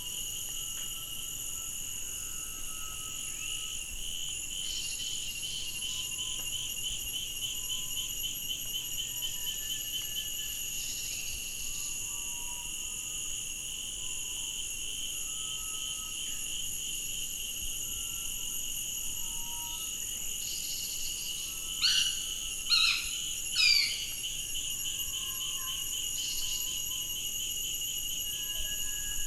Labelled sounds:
Micronesian Megapode (Megapodius laperouse)
- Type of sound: song